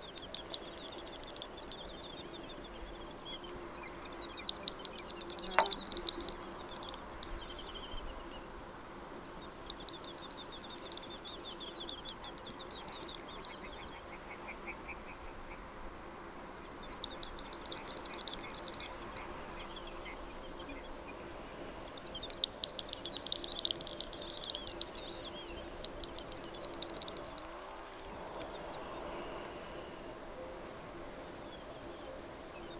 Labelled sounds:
Great Snipe (Gallinago media)
- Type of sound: lekking display